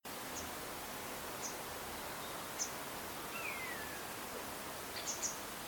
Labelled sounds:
Grey Wagtail (Motacilla cinerea)
- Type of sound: flight call
- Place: Omessa, Haute-Corse, Corse, France
- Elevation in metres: 440
- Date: 2019-09-11 07:00